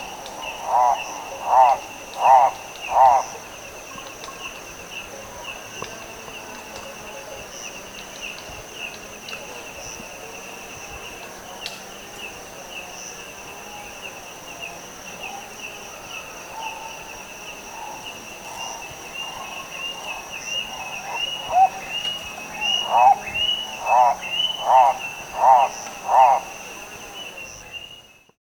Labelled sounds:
Schalow's Turaco (Tauraco schalowi)
- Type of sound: call